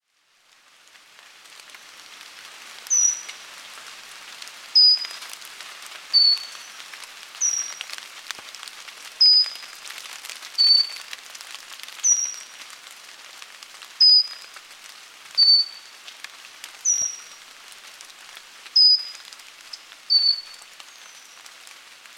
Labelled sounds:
Pygmy Cupwing (Pnoepyga pusilla)
- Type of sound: song
- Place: Ang Ka Summit Trail, Doi Inthanon National Park, Thailand
- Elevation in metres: 2600
- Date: 2014-07-08 17:45